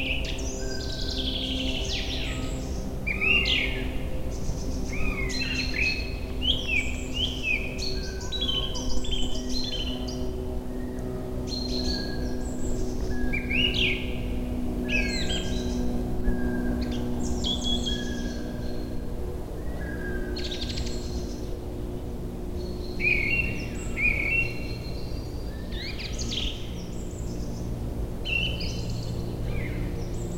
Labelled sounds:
Eurasian Jay (Garrulus glandarius)
- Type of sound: imitation